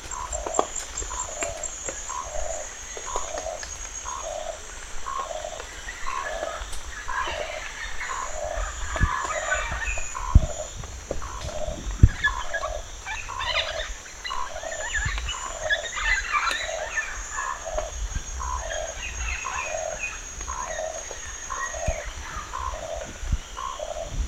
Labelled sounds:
Tawny-tufted Toucanet (Selenidera nattereri)
- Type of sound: song